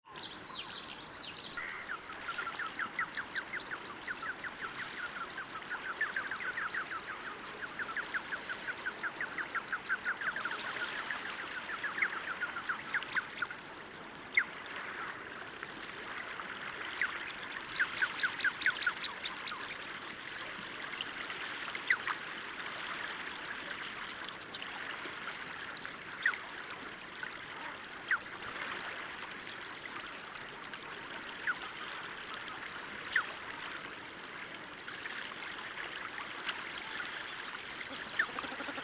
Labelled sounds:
Common Shelduck (Tadorna tadorna)
- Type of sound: song
- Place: Västerstadsviken, Öland, Sweden
- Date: 2009-04-24